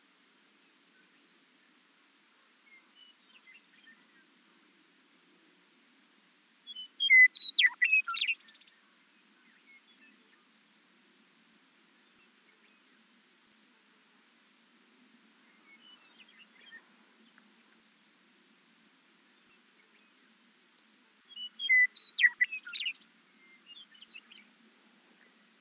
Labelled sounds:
Western Meadowlark (Sturnella neglecta)